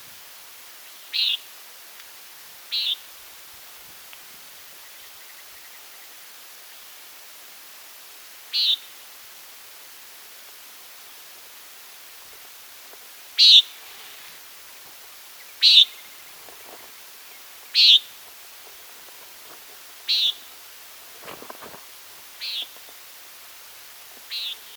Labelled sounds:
Common Nighthawk (Chordeiles minor)